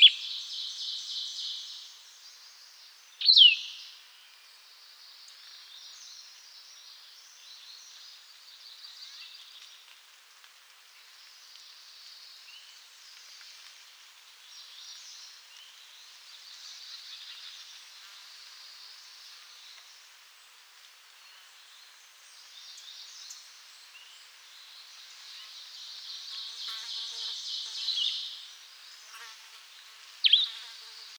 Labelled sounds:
Blue-headed Vireo (Vireo solitarius)
- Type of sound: song